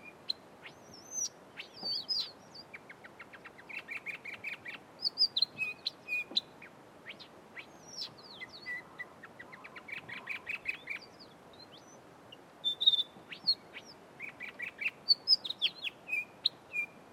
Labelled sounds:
Chestnut-vented Warbler (Curruca subcoerulea)
- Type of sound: song